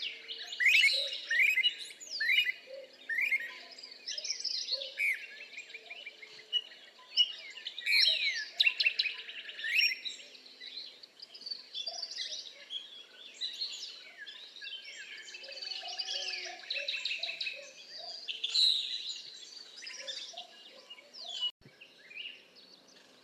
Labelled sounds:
Russet-crowned Motmot (Momotus mexicanus)
- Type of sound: call